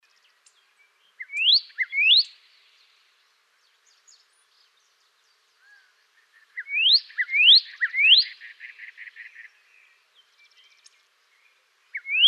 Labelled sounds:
Pyrrhuloxia (Cardinalis sinuatus)
- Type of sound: song
- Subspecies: sinuatus
- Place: Portal, Arizona, United States
- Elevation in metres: 1400
- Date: 2015-05-02 08:34
- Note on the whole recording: male Pyrrhuloxia singing, joined by N Cardinal after 0:40, just Cardinal after about 1:10 when the Pyrrhuloxia took off, then the Pyrrhuloxia returned to a new perch shortly thereafter, and left again